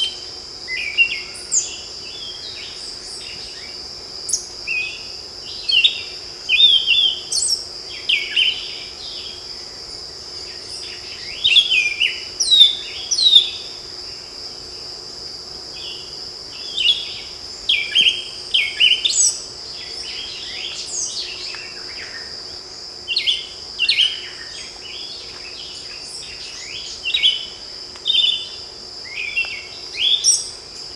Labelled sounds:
Yellow-legged Thrush (Turdus flavipes)
- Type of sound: song